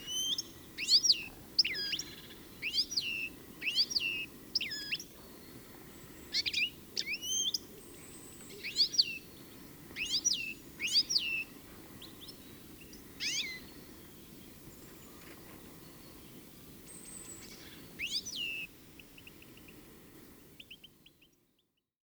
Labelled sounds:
European Goldfinch (Carduelis carduelis)